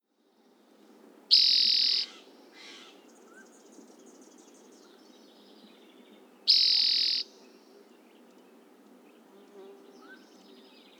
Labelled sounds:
Spotted Towhee (Pipilo maculatus)
- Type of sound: alarm call, song
- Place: Atascadero, California, Cerro Alto Campground, United States
- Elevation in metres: 340
- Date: 2016-04-11 10:57
- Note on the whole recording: Low in shrubs, chapparal habitat, 8 feet from trail. Same individual as the one recorded at 10:54